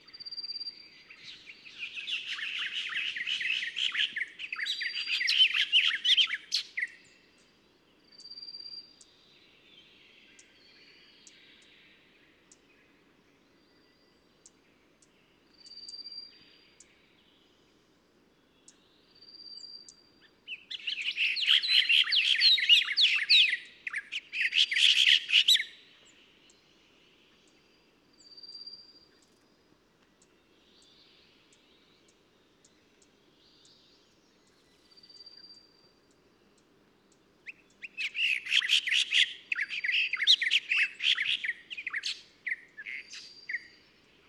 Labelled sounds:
Bronzed Drongo (Dicrurus aeneus)
- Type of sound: song
- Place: Nanheng, Taiwan
- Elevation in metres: 1500
- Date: 2021-02-25 09:00